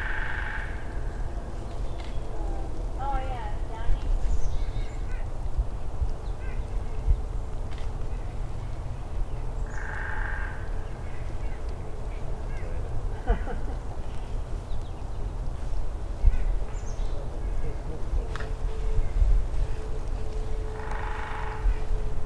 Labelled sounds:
Hairy Woodpecker (Leuconotopicus villosus)
- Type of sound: drumming